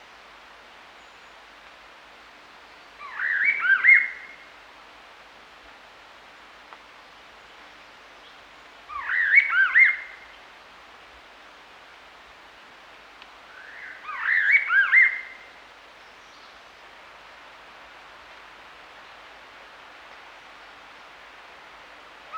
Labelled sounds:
Silver-eared Laughingthrush (Trochalopteron melanostigma)
- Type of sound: song